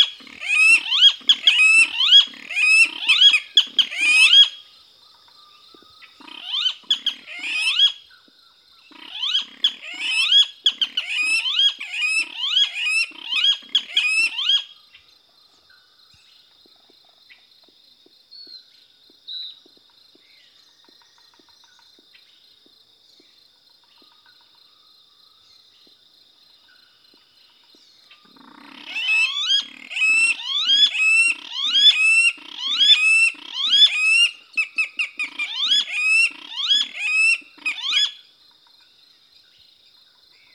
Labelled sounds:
Blackish Rail (Pardirallus nigricans)
- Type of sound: song